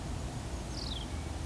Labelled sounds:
Eurasian Skylark (Alauda arvensis)
- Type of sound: nocturnal flight call
- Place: Marly le Roi, France
- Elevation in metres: 82
- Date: 2024-02-29 05:00